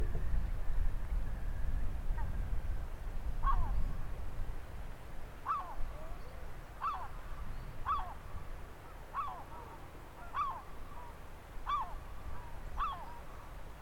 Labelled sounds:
European Herring Gull (Larus argentatus)
- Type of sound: call
- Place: Isle of Rum, Scotland, United Kingdom
- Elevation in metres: 0
- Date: 2021-03-18 09:30